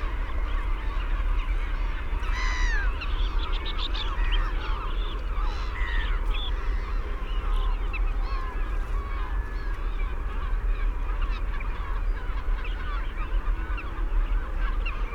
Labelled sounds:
Black-headed Gull (Chroicocephalus ridibundus)
- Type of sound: call